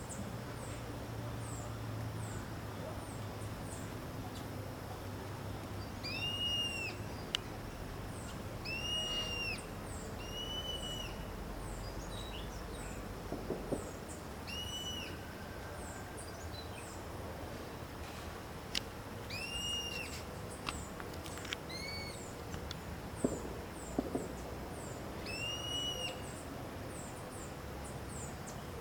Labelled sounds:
Rusty-margined Flycatcher (Myiozetetes cayanensis)
- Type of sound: song